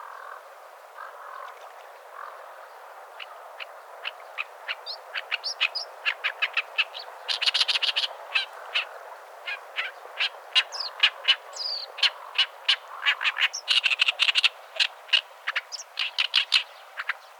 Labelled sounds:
Oriental Reed Warbler (Acrocephalus orientalis)
- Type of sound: song